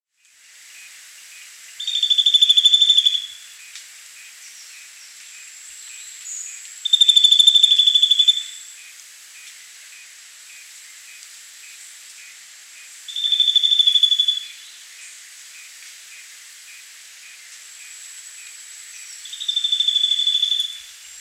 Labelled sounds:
Trilling Gnatwren (Ramphocaenus melanurus)
- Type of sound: song
- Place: Lower Rio Caura area, Bolivar 50 -, Venezuela
- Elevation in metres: 100
- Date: 1993-11-03